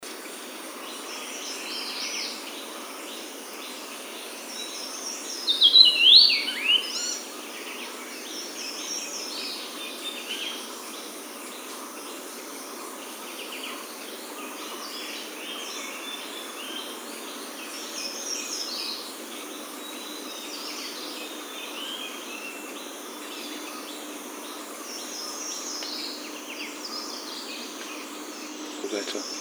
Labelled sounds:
Mountain Fulvetta (Alcippe peracensis)
- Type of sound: song
- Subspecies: annamensis
- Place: east of Ho Tuyen Lam Lake, Dalat Plateau, Lam Ha District, Lâm Đồng, Vietnam
- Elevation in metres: 1500
- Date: 2014-03-04 07:52